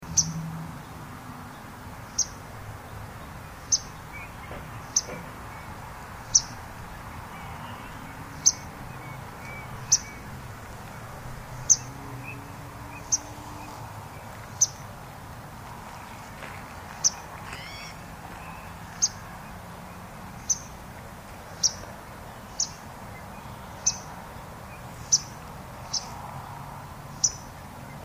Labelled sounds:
Swamp Sparrow (Melospiza georgiana)
- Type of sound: alarm call
- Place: Panama Flats, Victoria, Vancouver Island, BC, Canada
- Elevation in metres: 60
- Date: 2016-01-23 13:24